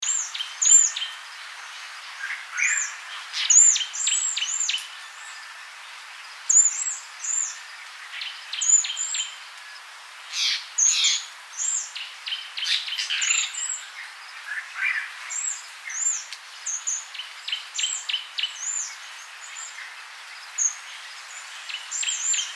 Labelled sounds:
Yellow-bellied Waxbill (Coccopygia quartinia)
- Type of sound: call
- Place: Malawi - Luwawa Forest Lodge area, Mzimba, Northern Region, Malawi
- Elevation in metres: 1600
- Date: 2015-11-29 07:42